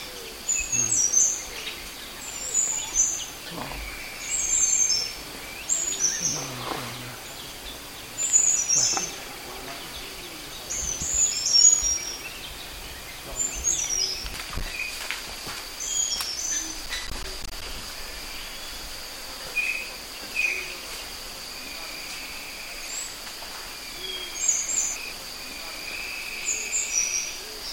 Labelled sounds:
Damar Flycatcher (Ficedula henrici)
- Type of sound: song